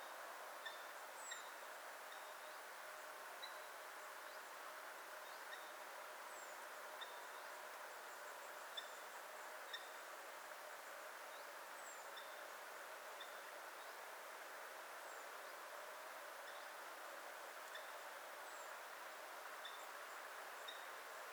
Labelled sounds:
Common Kestrel (Falco tinnunculus)
- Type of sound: call